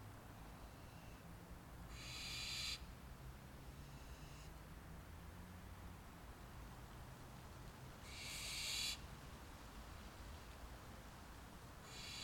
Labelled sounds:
Western Barn Owl (Tyto alba)